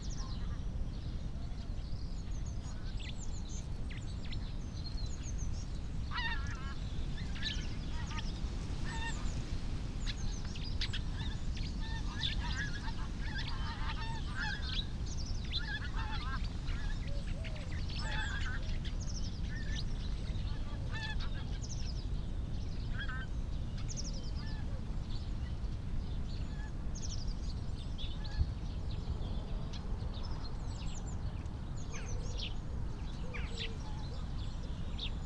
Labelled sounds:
Pink-footed Goose (Anser brachyrhynchus)